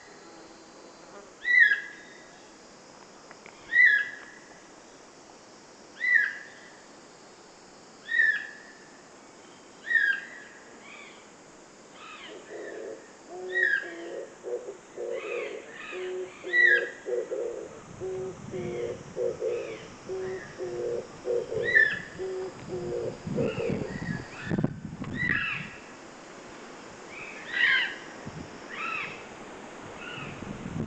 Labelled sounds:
Lidth's Jay (Garrulus lidthi)
- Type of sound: call